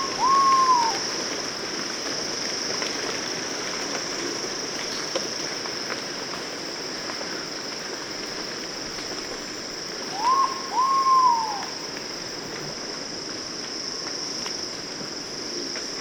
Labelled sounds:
Ivory-breasted Pitta (Pitta maxima)
- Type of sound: song